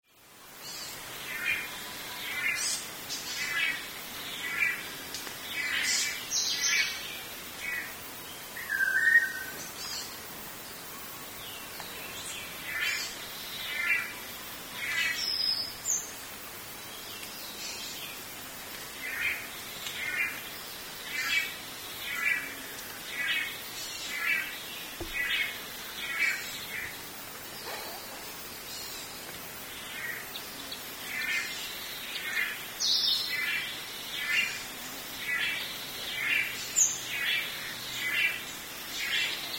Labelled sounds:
Long-tailed Manakin (Chiroxiphia linearis)
- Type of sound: lek dance sound
- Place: Los Tarrales, Guatemala
- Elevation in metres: 1200
- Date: 2011-04-19 08:00
- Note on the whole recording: Moist evergreen forest. This is typical nasal wing buzzing from leap-frogging birds in a lek